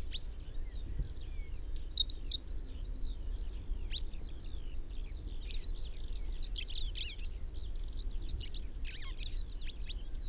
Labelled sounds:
Western Yellow Wagtail (Motacilla flava)